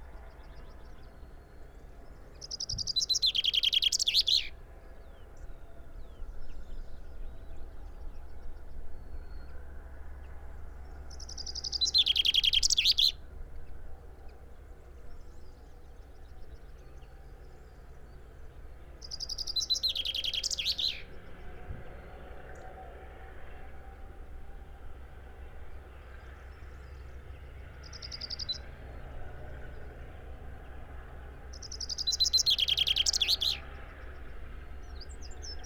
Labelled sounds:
Common Chaffinch (Fringilla coelebs)
- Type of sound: song
- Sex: male
- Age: adult
- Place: Ryedale District (near Helperthorpe), North Yorkshire, England, United Kingdom
- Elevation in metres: 90
- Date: 2022-03-19 08:00